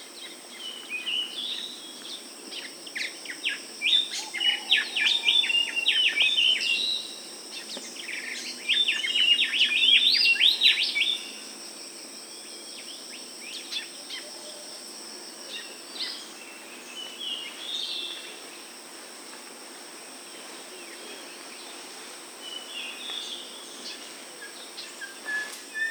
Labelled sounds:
Cinnamon-tailed Fantail (Rhipidura fuscorufa)